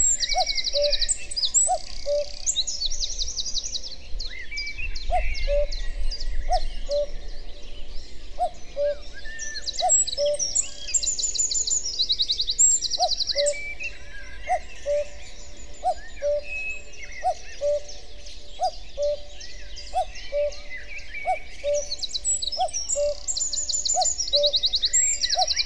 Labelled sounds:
Common Cuckoo (Cuculus canorus)
- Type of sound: song